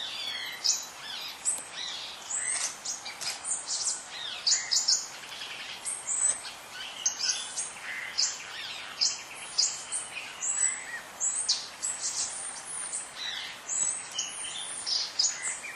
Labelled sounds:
Violaceous Euphonia (Euphonia violacea)
- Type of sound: song